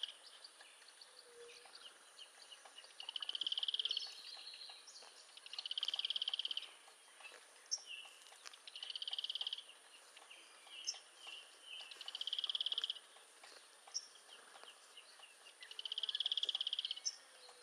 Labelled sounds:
Yellow-chinned Spinetail (Certhiaxis cinnamomeus)